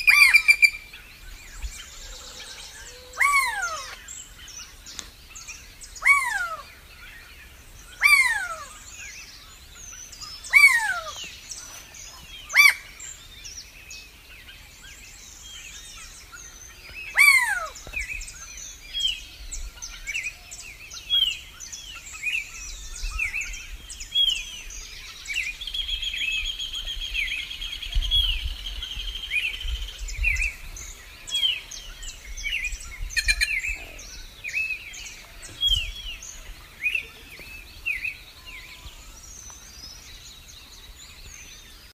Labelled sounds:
Plush-crested Jay (Cyanocorax chrysops)
- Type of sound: alarm call
- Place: Sargento Cabral, Chaco, Argentina
- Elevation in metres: 80
- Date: 2016-11-18 06:00
- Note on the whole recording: About 10ft away up in a tree in a grassy farm yard, alarming in response to a cat on the ground. 3 birds, not sure how many were actually vocalizing. Amplified with Audacity